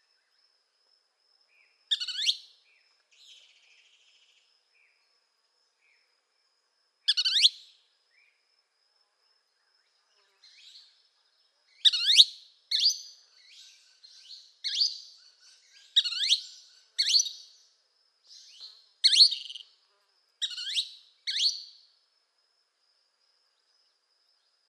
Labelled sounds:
Thick-billed Kingbird (Tyrannus crassirostris)
- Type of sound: call